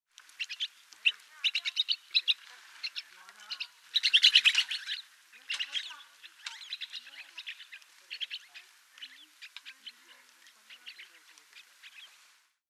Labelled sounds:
Plain Mountain Finch (Leucosticte nemoricola)